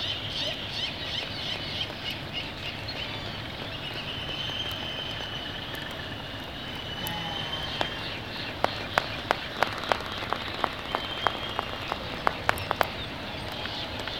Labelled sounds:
Laysan Albatross (Phoebastria immutabilis)